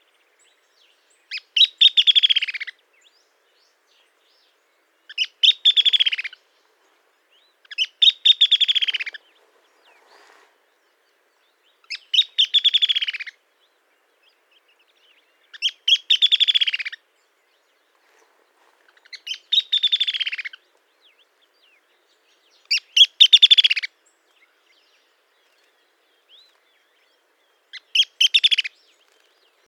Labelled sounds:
Creamy-crested Spinetail (Cranioleuca albicapilla)
- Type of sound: song